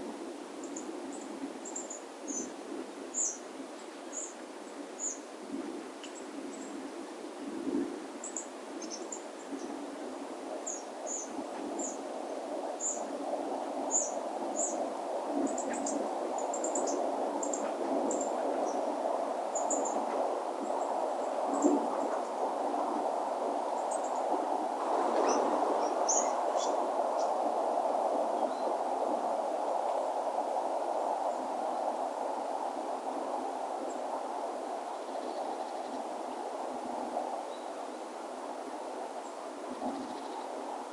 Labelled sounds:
Fieldfare (Turdus pilaris)
- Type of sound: call